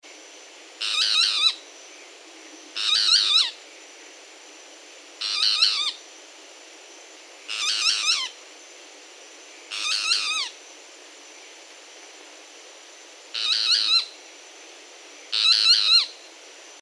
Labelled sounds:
Boat-billed Flycatcher (Megarynchus pitangua)
- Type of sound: song
- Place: Reserva Ecológica dos Petroleiros, Tinguá, Nova Iguaçu, RJ, Brazil
- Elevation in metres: 90
- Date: 2016-03-22 18:00
- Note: Reserva Ecológica dos Petroleiros